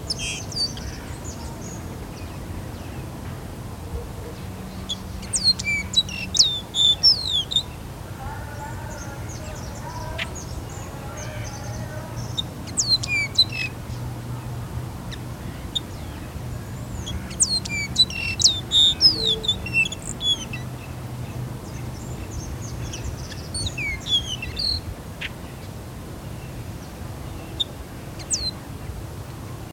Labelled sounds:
Greyish Baywing (Agelaioides badius)
- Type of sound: song